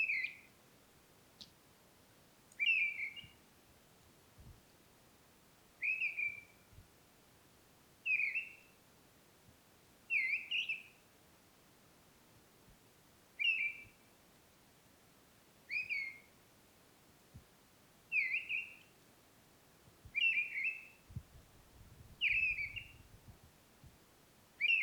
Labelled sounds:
Mistle Thrush (Turdus viscivorus)
- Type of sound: song